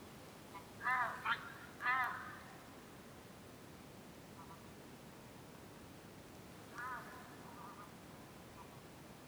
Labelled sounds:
Tundra Bean Goose (Anser serrirostris)
- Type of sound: flight call
- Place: Kõima, Pärnu City, Pärnu County, Estonia
- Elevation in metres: 30
- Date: 2024-03-30 16:00